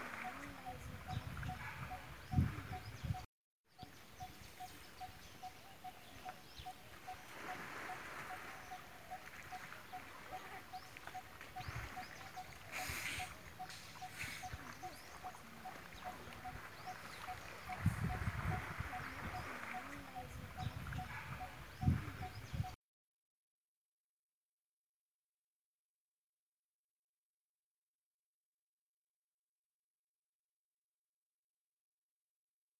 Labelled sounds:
Coppersmith Barbet (Psilopogon haemacephalus)
- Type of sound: song